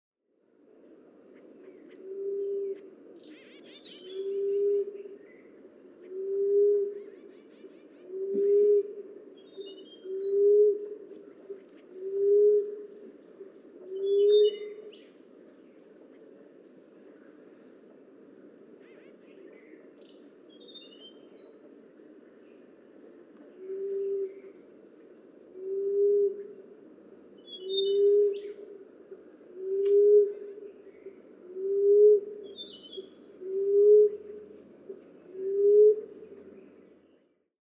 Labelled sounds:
Common Emerald Dove (Chalcophaps indica)
- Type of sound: song